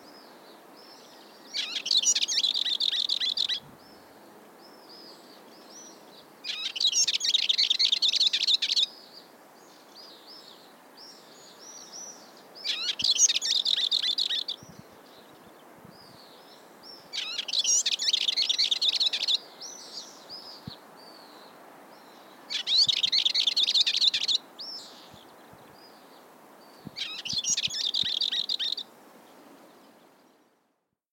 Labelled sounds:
Balearic Warbler (Curruca balearica)
- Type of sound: song